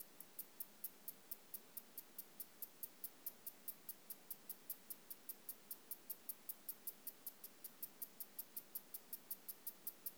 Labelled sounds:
Pacific Ducetia (Ducetia japonica)
- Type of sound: calling song